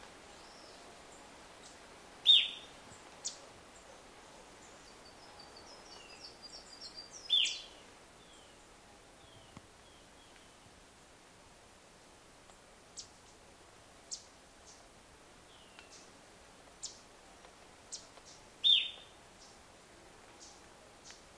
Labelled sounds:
Pale-edged Flycatcher (Myiarchus cephalotes)
- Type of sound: call
- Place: Sonsón, Antioquia, Vereda San Francisco, Cerro de las Palomas, Páramo de Sonsón, Colombia
- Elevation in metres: 2800
- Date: 2010-01-06 07:10
- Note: OHM067A 2515. Un individuo en bandada mixta en robledal. 20m del micrófono